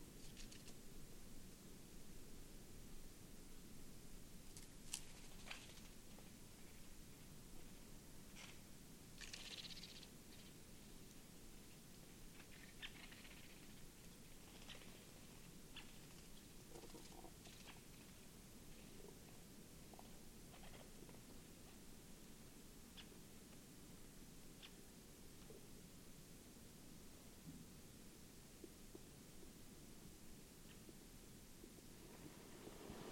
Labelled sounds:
Eurasian Three-toed Woodpecker (Picoides tridactylus)